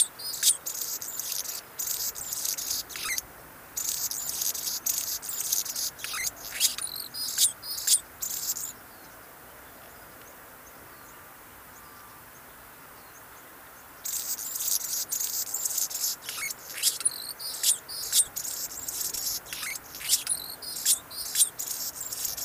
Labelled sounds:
Anna's Hummingbird (Calypte anna)
- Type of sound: song